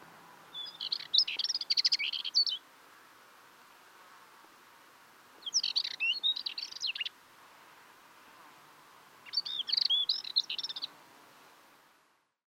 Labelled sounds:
Spectacled Warbler (Curruca conspicillata)
- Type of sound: song